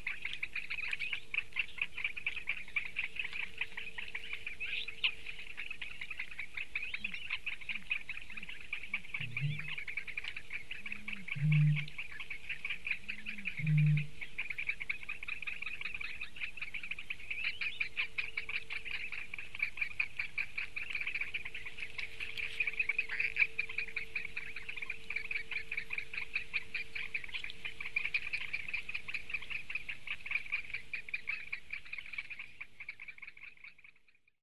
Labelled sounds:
Eurasian Bittern (Botaurus stellaris)
- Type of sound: alarm call